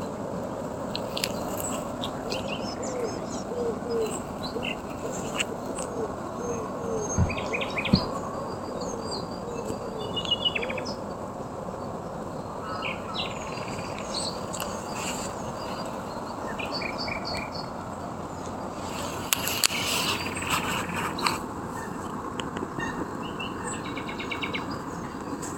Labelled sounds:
Common Nightingale (Luscinia megarhynchos)
- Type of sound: song